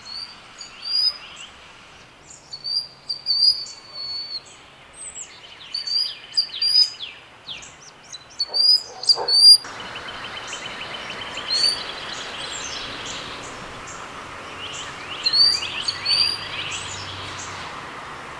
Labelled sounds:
Broad-winged Hawk (Buteo platypterus)
- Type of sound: call